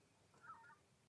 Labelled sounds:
Greater White-fronted Goose (Anser albifrons)
- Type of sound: flight call
- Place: Réserve Nationale de Chasse et de Faune Sauvage du Lac du Der-Chantecoq (near Giffaumont-Champaubert), Marne, Champagne-Ardenne, France
- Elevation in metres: 130
- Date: 2020-01-24 13:30